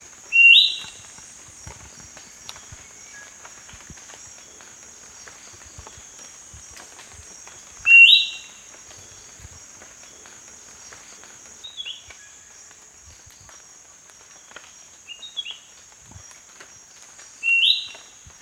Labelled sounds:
Ferruginous Babbler (Pellorneum bicolor)
- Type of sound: song
- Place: Rainforest Discovery Center, Sepilok, Sabah, Borneo, Malaysia
- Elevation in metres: 20
- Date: 2009-07-12 15:36